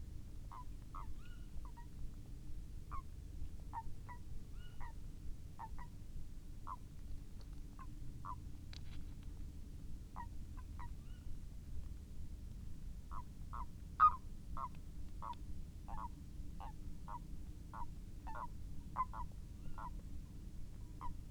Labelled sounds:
Common Toad (Bufo bufo)
- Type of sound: advertisement call